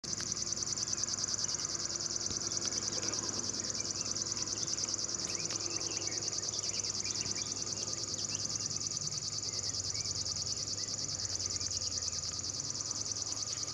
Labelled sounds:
River Warbler (Locustella fluviatilis)
- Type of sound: song
- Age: adult
- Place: Marburg-Biedenkopf (near Weimar (Lahn)), Gießen, Hessen, Germany
- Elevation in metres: 220
- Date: 2021-07-07 18:59